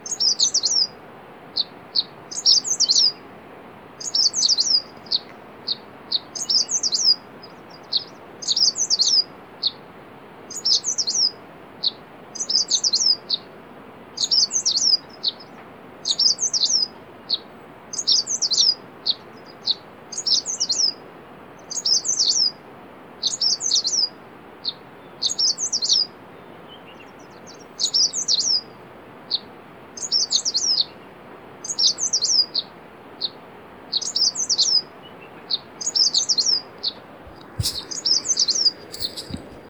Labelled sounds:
Grey-hooded Warbler (Phylloscopus xanthoschistos)
- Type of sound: song